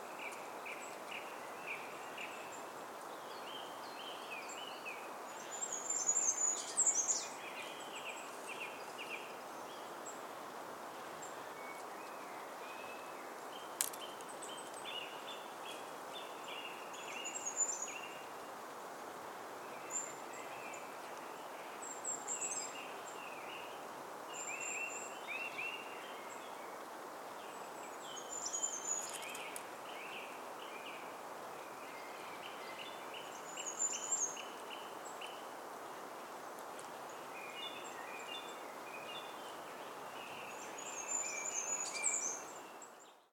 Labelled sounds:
Goldcrest (Regulus regulus)
- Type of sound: song